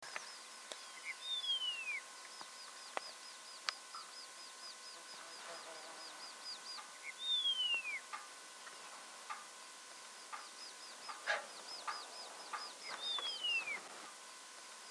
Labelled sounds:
Karoo Long-billed Lark (Certhilauda subcoronata)
- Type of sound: song
- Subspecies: gilli
- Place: Karoo National Park, South Africa
- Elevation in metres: 1000
- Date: 2013-01-25 07:30